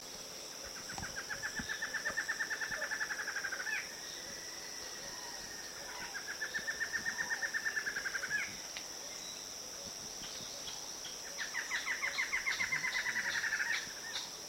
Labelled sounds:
Barred Antshrike (Thamnophilus doliatus)
- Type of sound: song
- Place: Finca Olocotón, León, Nicaragua
- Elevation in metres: 30
- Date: 2014-10-05 07:30